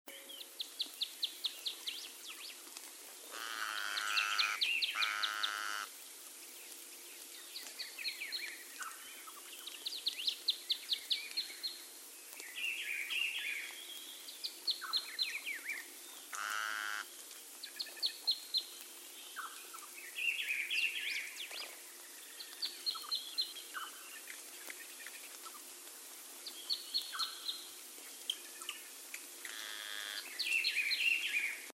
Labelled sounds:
Pearly-vented Tody-Tyrant (Hemitriccus margaritaceiventer)
- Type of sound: call
- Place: Estancia Perforacion, Santa Cruz dept., Bolivia
- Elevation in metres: 480
- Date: 2001-09-27 07:30
- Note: Natural vocalizations from a bird <2m in low shrub chaco habitat. The buzz was a vocalization (I saw the bird opened its bill when the sound was produced). The bird appeared to have just been bathing in dew on leaves prior to giving these vocalizations. This buzz sound was something I'd been hearing daily here (and I've heard in Peru on occasion, as well), and may be a seasonally-given sound in the repertoire of this species